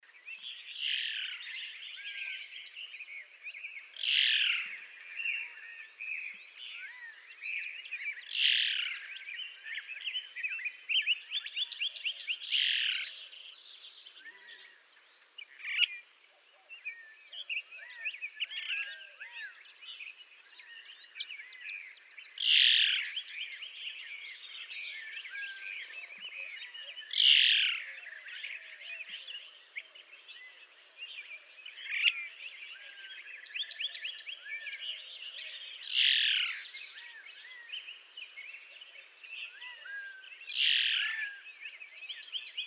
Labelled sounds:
Phainopepla (Phainopepla nitens)
- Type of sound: call, song
- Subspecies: lepida
- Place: Portal, Arizona, United States
- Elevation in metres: 1400
- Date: 2015-06-01 05:15
- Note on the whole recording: adult male from exposed perch, cont., giving various calls and phrases now, including interesting series at 1:36 and after 1:44; fourth of four recordings of this individual on this date